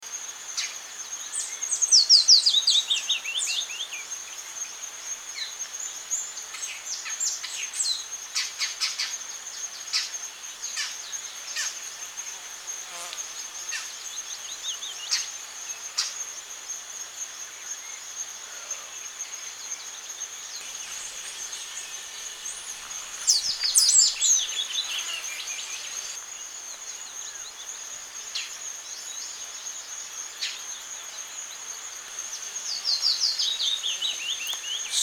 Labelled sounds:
Willow Warbler (Phylloscopus trochilus)
- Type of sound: song
- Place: Mvuu, Liwonde, Malawi
- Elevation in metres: 480
- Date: 2015-12-07 08:29